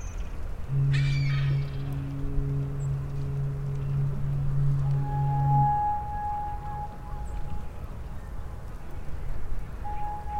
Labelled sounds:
California Gull (Larus californicus)
- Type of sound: call